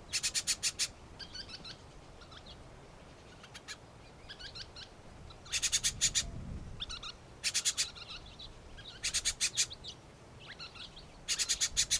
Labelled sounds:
Bullock's Oriole (Icterus bullockii)
- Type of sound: begging call